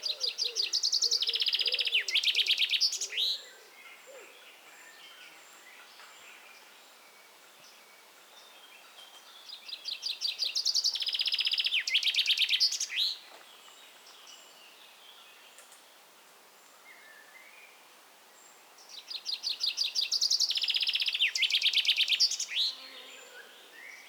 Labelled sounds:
Common Chaffinch (Fringilla coelebs)
- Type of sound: song